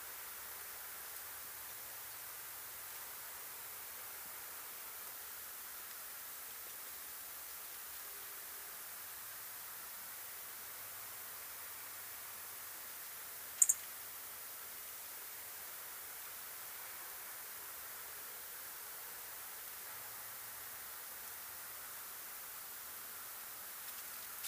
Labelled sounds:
Dark-eyed Junco (Junco hyemalis)
- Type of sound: call